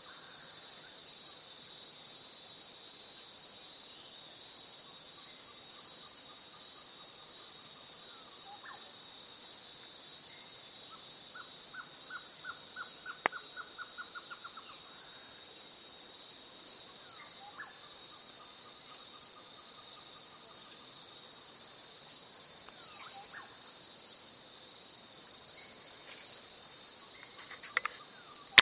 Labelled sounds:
Great Antshrike (Taraba major)
- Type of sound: song